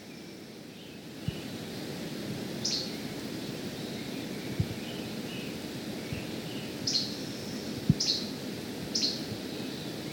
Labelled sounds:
Least Flycatcher (Empidonax minimus)